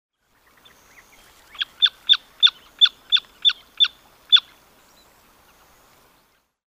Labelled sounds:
Semipalmated Plover (Charadrius semipalmatus)
- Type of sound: call
- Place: Merritt Island NWR, Pumphouse Road, Brevard County, Florida, United States
- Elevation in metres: 0
- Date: 2018-05-10 08:50